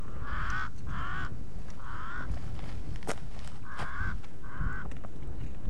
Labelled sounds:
Brown-necked Raven (Corvus ruficollis)
- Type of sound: flight call
- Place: Cidade Velha, Ribeira Grande de Santiago, Ribeira Grande de Santiago, Cape Verde
- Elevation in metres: 320
- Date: 2022-04-13 14:00